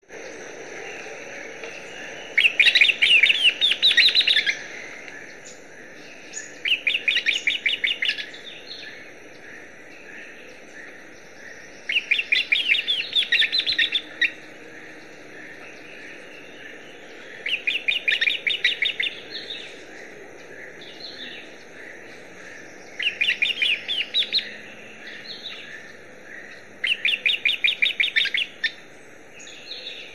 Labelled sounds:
Dusky Antbird (Cercomacroides tyrannina)
- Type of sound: call
- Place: Pipeline road - begin, Panama
- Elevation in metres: 70
- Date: 2009-03-12